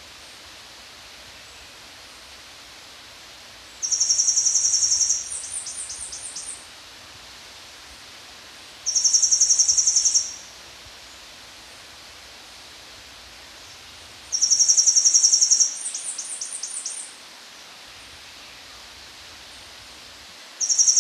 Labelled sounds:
Temminck's Seedeater (Sporophila falcirostris)
- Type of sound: song